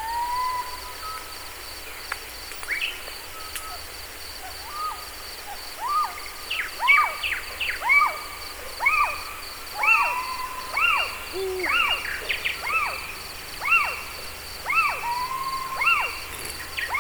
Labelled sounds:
Eurasian Scops Owl (Otus scops)
- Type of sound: song